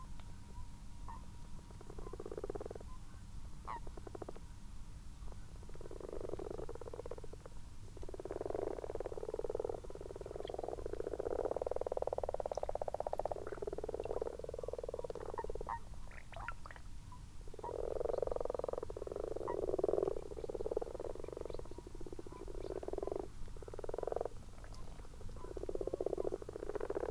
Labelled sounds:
Common Frog (Rana temporaria)
- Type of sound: advertisement call